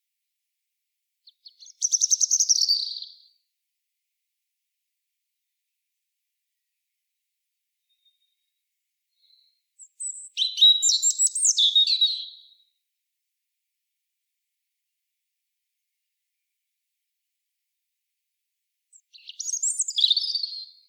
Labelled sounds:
European Robin (Erithacus rubecula)
- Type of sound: song